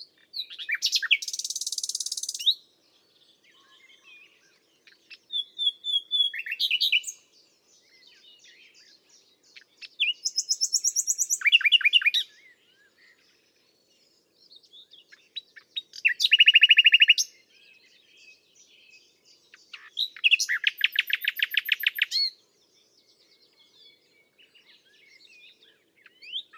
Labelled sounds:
Common Nightingale (Luscinia megarhynchos)
- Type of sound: song